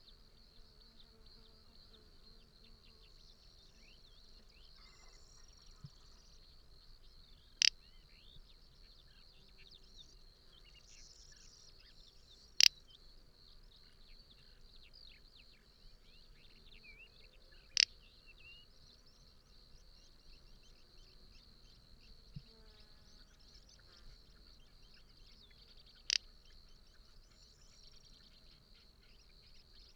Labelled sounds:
Little Bustard (Tetrax tetrax)
- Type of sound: call